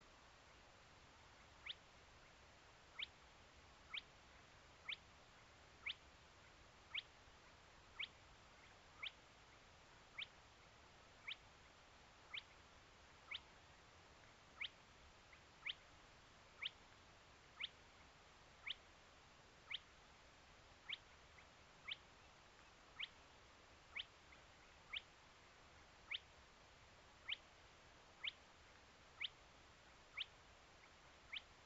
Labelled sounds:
Spotted Crake (Porzana porzana)
- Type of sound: song
- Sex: male
- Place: Poretskiy rayon, Chuvashia, Russian Federation
- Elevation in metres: 80
- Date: 2013-04-21 04:00